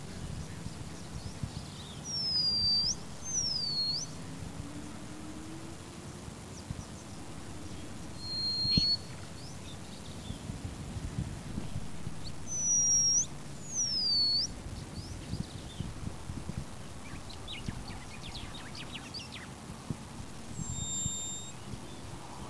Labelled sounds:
Short-clawed Lark (Certhilauda chuana)
- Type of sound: flight call, song
- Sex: male
- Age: adult
- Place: Molemole Local Municipality (near Makotopong), Central, Limpopo, South Africa
- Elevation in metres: 1200
- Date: 2020-11-07 08:00
- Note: A male calling from a fence, 2 m above ground, in open Vachellia savannah. The first three phrases are the typical territorial song of the eastern dialect while the last note (at 20.5 s) is the drawn-out whistle delivered towards the end of a display flight and interpreted as the display song and is performed by males only